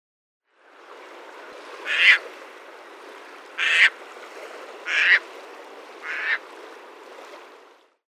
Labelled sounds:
Caspian Tern (Hydroprogne caspia)
- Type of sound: flight call
- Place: San Diego Bay, Coronado, San Diego County, California, United States
- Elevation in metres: 0
- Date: 2013-04-15 07:10